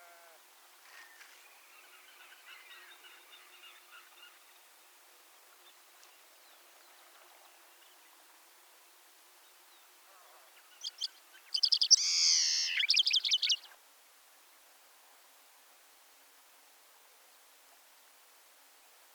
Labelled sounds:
Puna Pipit (Anthus brevirostris)
- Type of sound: song